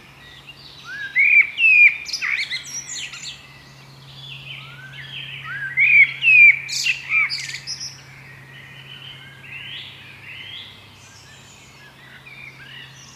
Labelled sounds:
Common Blackbird (Turdus merula)
- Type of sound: song